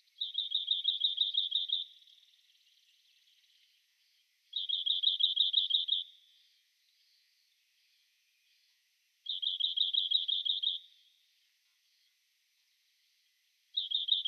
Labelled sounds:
Rock Wren (Salpinctes obsoletus)
- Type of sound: song